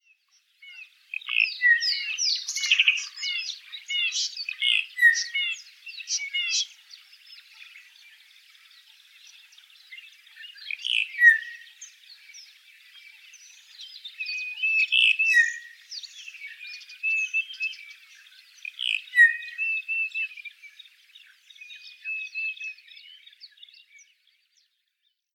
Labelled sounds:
Bokmakierie (Telophorus zeylonus)
- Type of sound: call
- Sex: female, male
- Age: adult
- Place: Ditsobotla Local Municipality, Ngaka Modiri Molema, North West, South Africa
- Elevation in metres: 1500
- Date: 2020-01-28 06:00
- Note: Calling from thornveld